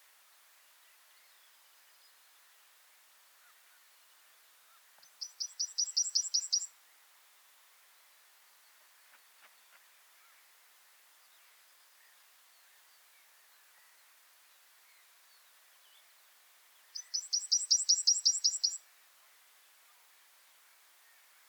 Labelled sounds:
Yellowhammer (Emberiza citrinella)
- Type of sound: song